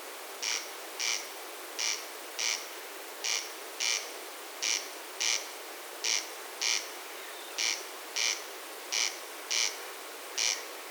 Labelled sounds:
Corn Crake (Crex crex)
- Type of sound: song